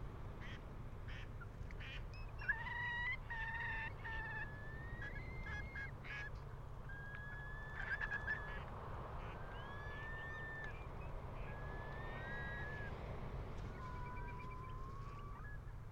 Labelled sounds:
Eurasian Whimbrel (Numenius phaeopus)
- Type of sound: call